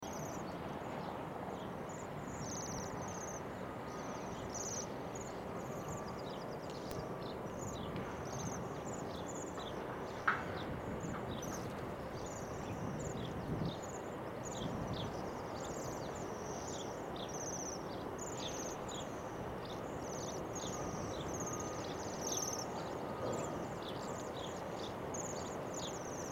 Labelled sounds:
Bohemian Waxwing (Bombycilla garrulus)
- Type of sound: call
- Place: Thurrock (near Chafford Hundred), Essex, England, United Kingdom
- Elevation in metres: 20
- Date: 2011-04-19 07:30